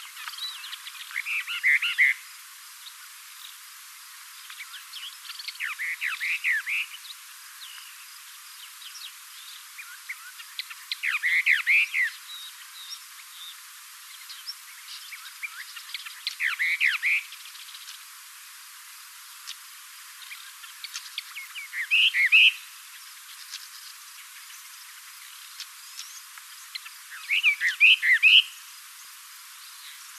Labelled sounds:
Western Orphean Warbler (Curruca hortensis)
- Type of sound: song
- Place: Hoya de Huesca/Plana de Uesca (near Nueno), Huesca, Aragon, Spain
- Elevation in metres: 950
- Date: 2014-06-20 09:00